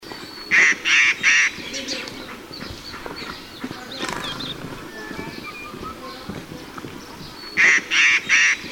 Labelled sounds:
Grey Treepie (Dendrocitta formosae)
- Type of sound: call
- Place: pangot uttrakand, India
- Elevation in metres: 2000
- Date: 2012-05-21